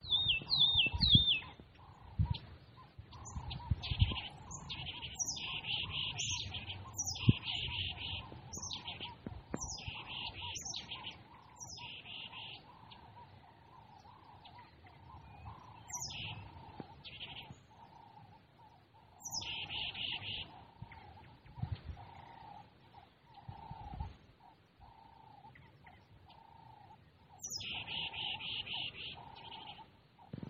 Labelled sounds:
Acacia Tit (Melaniparus thruppi)
- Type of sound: call, song
- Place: Mererani, Kudu hills, Arusha Region, Tanzania
- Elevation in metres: 950
- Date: 2023-10-04 10:17